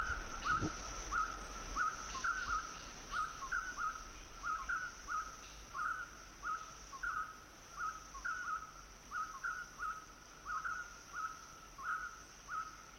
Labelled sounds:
Yellow-fronted Barbet (Psilopogon flavifrons)
- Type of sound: song
- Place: near Hakgala, c. 12 km from Nuwara Eliya, Sri Lanka
- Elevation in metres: 12
- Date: 1997-05-10
- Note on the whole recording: Previously published on AVoCet as AV5282. Certainty: 100%. ID determined by: not specifically indicated; recordist normally sees birds recorded and indicates if any question. GPS: Google Earth